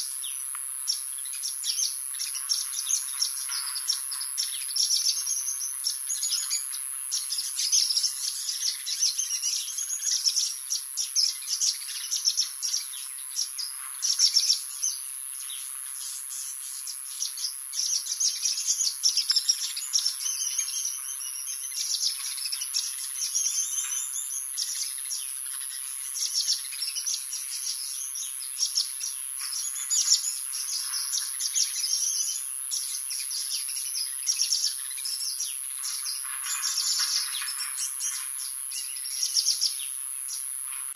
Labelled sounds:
Grey-breasted Prinia (Prinia hodgsonii)